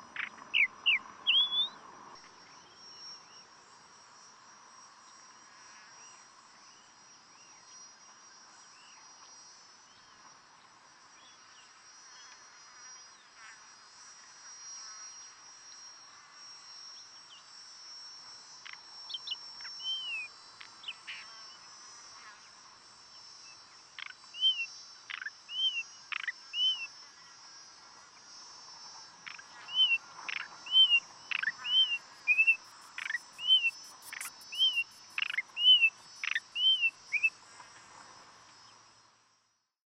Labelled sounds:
Ant-eating Chat (Myrmecocichla formicivora)
- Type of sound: song